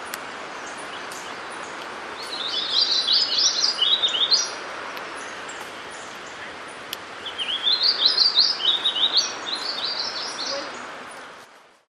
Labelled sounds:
Brown-capped Vireo (Vireo leucophrys)
- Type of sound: song